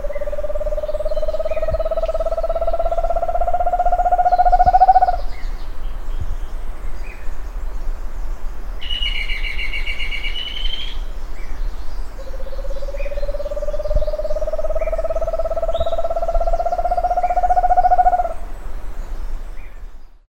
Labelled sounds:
Undulated Antpitta (Grallaria squamigera)
- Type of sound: song